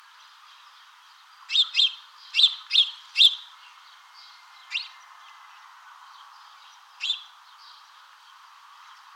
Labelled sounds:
House Sparrow (Passer domesticus)
- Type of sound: call
- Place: Arrondissement de Compiègne (near Candor), Oise, Hauts-de-France, France
- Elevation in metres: 70
- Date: 2022-08-01 08:31
- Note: Nocmig : enregistreur Zoom H5, micros omnidirectionnels (stéréo), high pass filter 1000 Hz Habitat : village, openfields, boisements SNR : 42 dB (ISO/ITU)